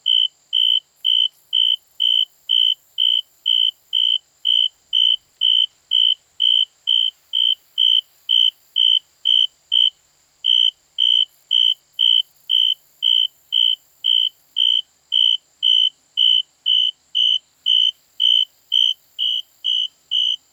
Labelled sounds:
Oecanthus euryelytra
- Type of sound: calling song